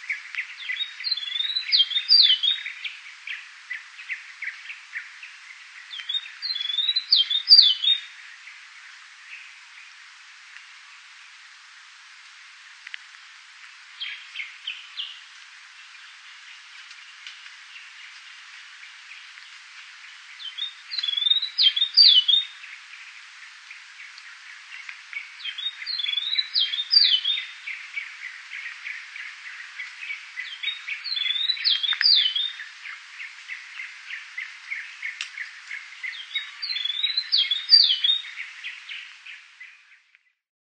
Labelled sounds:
White-browed Crombec (Sylvietta leucophrys)
- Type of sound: song